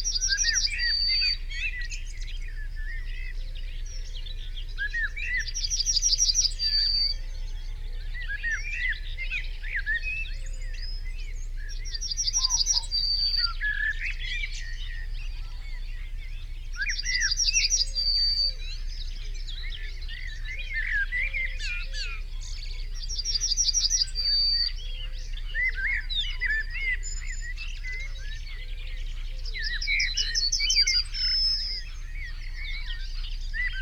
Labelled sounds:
Yellowhammer (Emberiza citrinella)
- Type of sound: song